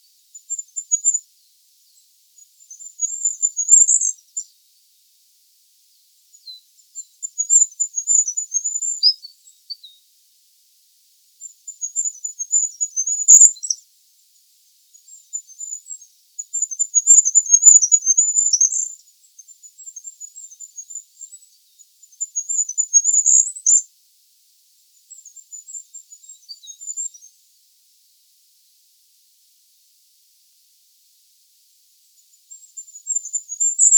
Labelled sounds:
Goldcrest (Regulus regulus)
- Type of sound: song
- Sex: male
- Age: adult
- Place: Gmina Łabowa (near Łosie), nowosądecki, Małopolskie, Poland
- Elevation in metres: 800
- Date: 2021-04-02 12:30